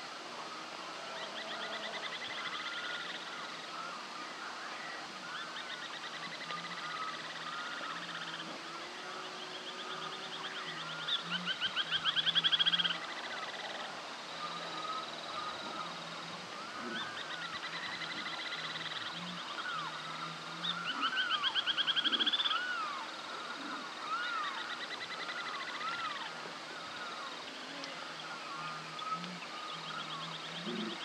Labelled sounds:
Cinereous-breasted Spinetail (Synallaxis hypospodia)